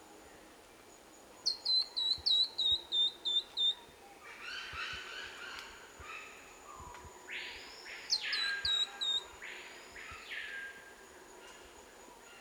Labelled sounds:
Dusky Leaftosser (Sclerurus obscurior)
- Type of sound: song